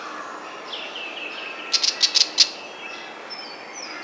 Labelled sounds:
Willie Wagtail (Rhipidura leucophrys)
- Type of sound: call
- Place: Maroochy Wetlands, Bli Bli, Queensland, Australia
- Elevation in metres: 10
- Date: 2015-07-07 07:42